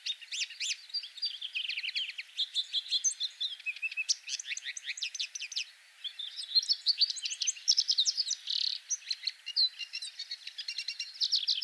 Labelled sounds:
Lawrence's Goldfinch (Spinus lawrencei)
- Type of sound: song